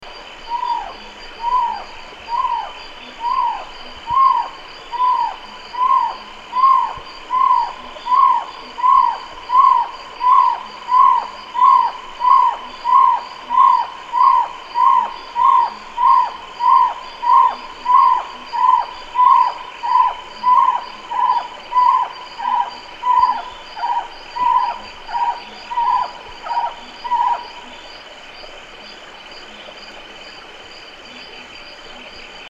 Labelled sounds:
African Barred Owlet (Glaucidium capense)
- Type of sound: song
- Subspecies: ngamiense
- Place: Dzalamyama, near Forest Lodge, Central Region, Malawi
- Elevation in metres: 1200
- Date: 2015-11-26 20:09
- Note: Probably same bird as XC298536, XC298538